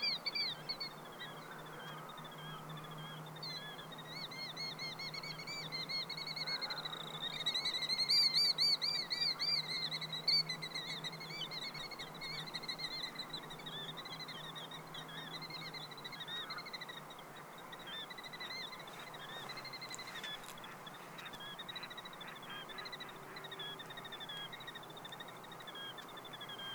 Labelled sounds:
Killdeer (Charadrius vociferus)
- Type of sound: call